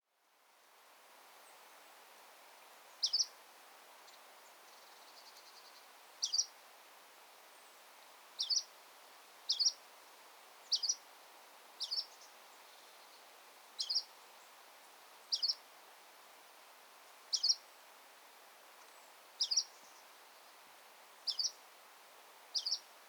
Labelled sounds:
Hume's Leaf Warbler (Phylloscopus humei)
- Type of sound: call
- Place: Sääre, Torgu vald, Saaremaa, Estonia
- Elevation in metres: 10
- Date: 2022-10-25 17:00